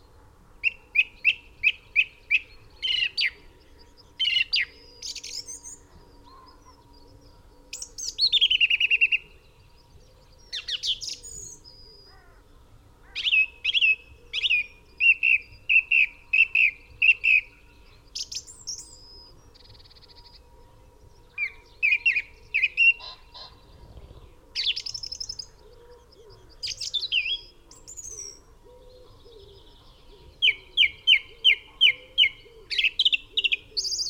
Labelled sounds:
Song Thrush (Turdus philomelos)
- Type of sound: song